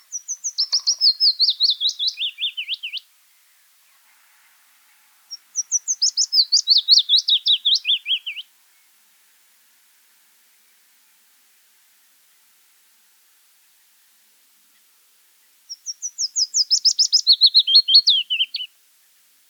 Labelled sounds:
Willow Warbler (Phylloscopus trochilus)
- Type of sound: song
- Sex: male
- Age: adult
- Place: Gmina Chełmiec (near Mała Wieś), nowosądecki, Małopolskie, Poland
- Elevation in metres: 280
- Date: 2021-06-12 11:00